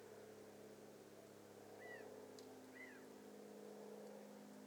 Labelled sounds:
Common Gull (Larus canus)
- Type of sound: flight call, nocturnal flight call
- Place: Wijk bij Duurstede, Utrecht, Netherlands
- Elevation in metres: 4
- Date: 2020-03-31 22:25
- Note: Nocturnal recording from backyard. Olympus LS12 with 2 Primo EM172 mics